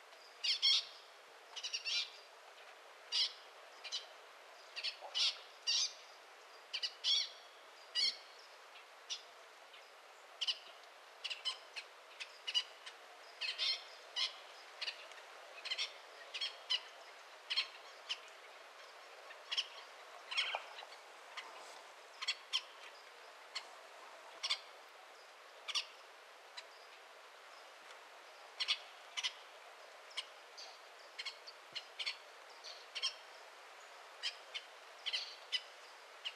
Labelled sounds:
Hooded Oriole (Icterus cucullatus)
- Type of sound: call